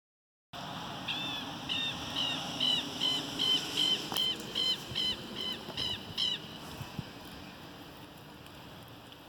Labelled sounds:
Southern Lapwing (Vanellus chilensis)
- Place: Carretera Austral / Puente Chamiza (near Chamiza), Llanquihue, Los Lagos, Chile
- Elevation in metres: 10
- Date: 2020-07-25 10:56